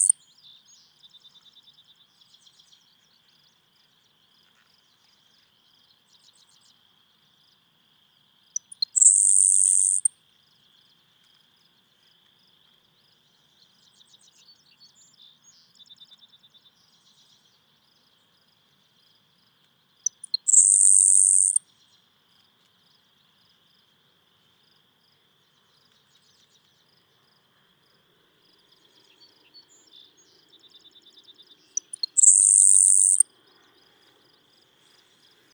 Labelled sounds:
Grasshopper Sparrow (Ammodramus savannarum)
- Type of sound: song